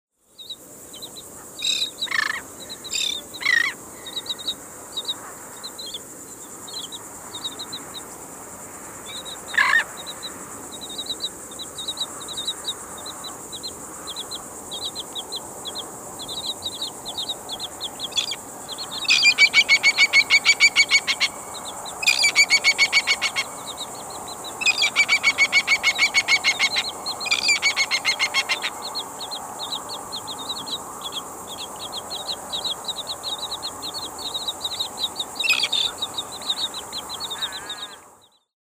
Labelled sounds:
Royal Tern (Thalasseus maximus)
- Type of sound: call
- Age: juvenile
- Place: Gator Creek, Merritt Island NWR, Brevard County, Florida, United States
- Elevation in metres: 0
- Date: 2016-08-19 09:17
- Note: calls from a flock of 80 on ground from both adults and juveniles